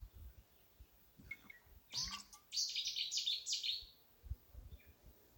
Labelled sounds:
Cetti's Warbler (Cettia cetti)
- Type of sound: song
- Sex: male
- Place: San Pietro in Guarano (near Padula), Provincia di Cosenza, Calabria, Italy
- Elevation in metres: 260
- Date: 2021-06-19 13:02